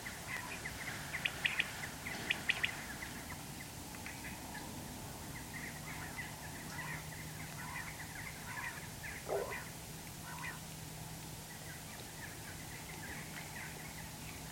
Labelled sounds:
Common Quail (Coturnix coturnix)
- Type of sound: song